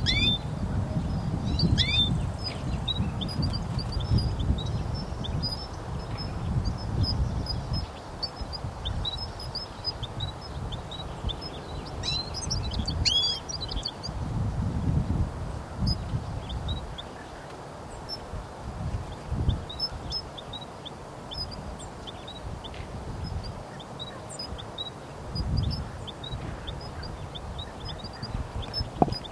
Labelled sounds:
Lawrence's Goldfinch (Spinus lawrencei)
- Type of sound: call